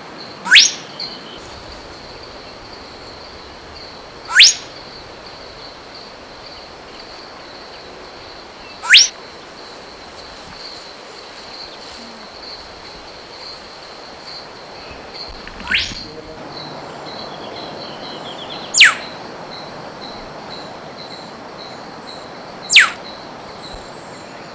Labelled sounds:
Pollen's Vanga (Xenopirostris polleni)